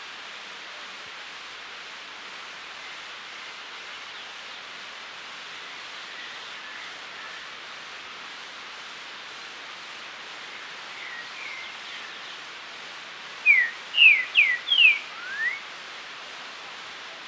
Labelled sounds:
Green-winged Saltator (Saltator similis)
- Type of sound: song